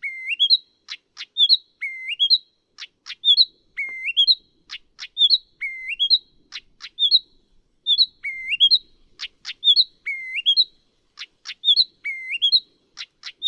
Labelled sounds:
Blyth's Reed Warbler (Acrocephalus dumetorum)
- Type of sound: song